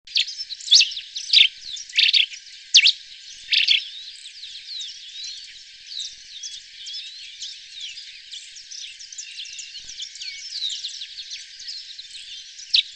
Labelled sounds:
Grey-crested Finch (Lophospingus griseocristatus)
- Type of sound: song
- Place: 11 km S of Samaipata, Santa Cruz, Bolivia
- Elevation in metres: 11
- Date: 2001-02-09 05:00